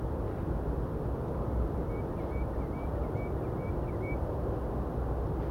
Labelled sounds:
Common Greenshank (Tringa nebularia)
- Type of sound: nocturnal flight call
- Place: Bodegraven, Bodegraven-Reeuwijk, Zuid-Holland, Netherlands
- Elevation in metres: 0
- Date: 2022-05-14 1:56